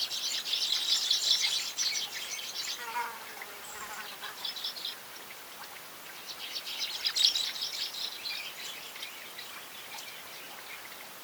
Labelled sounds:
Patagonian Yellow Finch (Sicalis lebruni)
- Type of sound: song